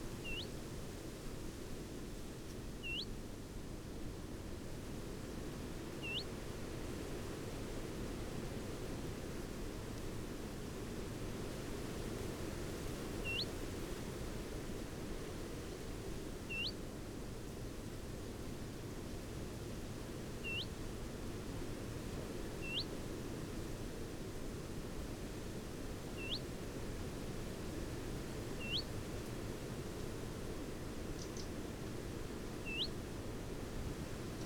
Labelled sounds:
Willow Warbler (Phylloscopus trochilus)
- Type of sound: call
- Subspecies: trochilus
- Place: Ryedale District, (near Weaverthorpe), North Yorkshire, England, United Kingdom
- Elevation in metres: 100
- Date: 2020-08-16 07:36